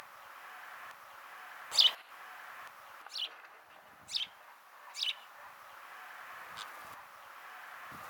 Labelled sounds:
House Sparrow (Passer domesticus)
- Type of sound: call
- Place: الزرقاء, لواء قصبة الزرقاء, محافظة الزرقاء, Jordan
- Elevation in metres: 600
- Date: 2022-04-17 14:00